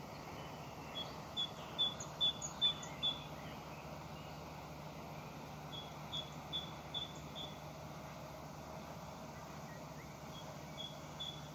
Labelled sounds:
Great Tit (Parus major)
- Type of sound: song